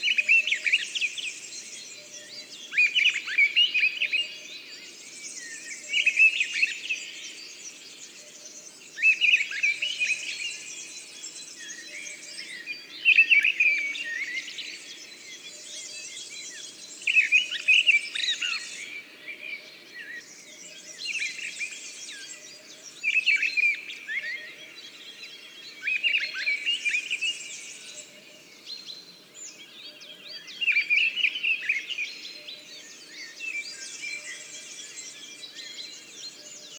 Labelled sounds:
Mistle Thrush (Turdus viscivorus)
- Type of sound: song